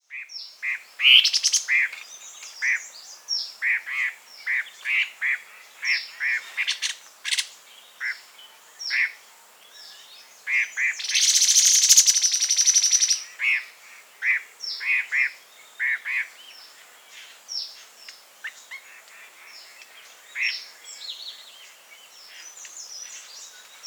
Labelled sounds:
Streak-throated Barwing (Actinodura waldeni)
- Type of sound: call
- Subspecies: poliotis
- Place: Mount Victoria, Myanmar
- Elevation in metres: 2400
- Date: 2019-11-21 08:19